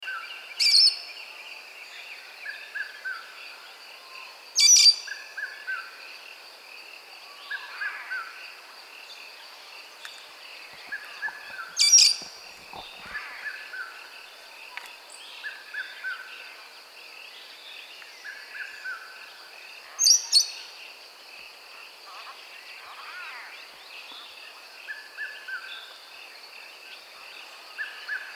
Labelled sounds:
Meyer's Parrot (Poicephalus meyeri)
- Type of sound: call
- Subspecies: matschiei
- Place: Malawi - Vwaza Marsh NP, north entrance, nr Rumphi, Northern Region, Malawi
- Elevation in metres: 1200
- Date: 2015-11-30 06:38
- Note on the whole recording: Initially one bird, then another joined it